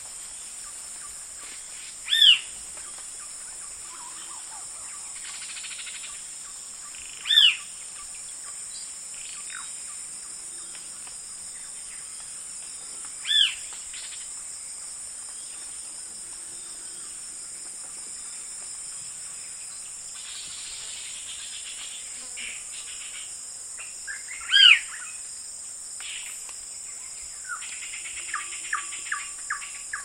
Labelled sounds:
Blue-winged Pitta (Pitta moluccensis)
- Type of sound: call
- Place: Lower Kinabatangan River, Sabah, Borneo, Malaysia
- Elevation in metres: 10
- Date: 2015-11-11 08:30